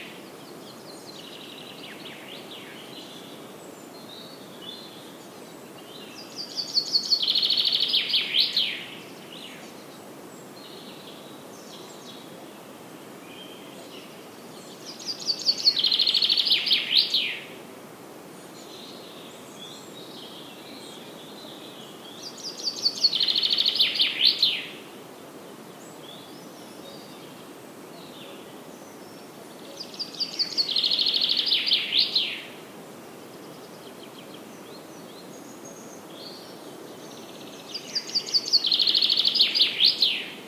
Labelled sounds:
Common Chaffinch (Fringilla coelebs)
- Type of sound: song